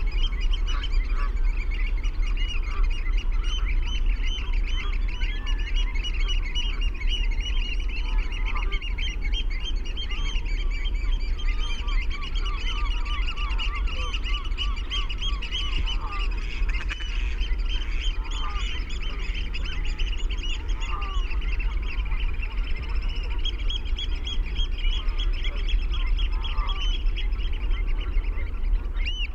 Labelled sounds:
Canada Goose (Branta canadensis)
- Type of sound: call